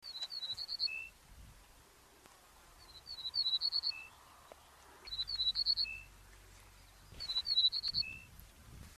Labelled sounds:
Ortolan Bunting (Emberiza hortulana)
- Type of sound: song
- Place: Pitões das Junias, Montalegre, Vila Real, Portugal
- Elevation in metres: 1100
- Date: 2018-07-07 14:38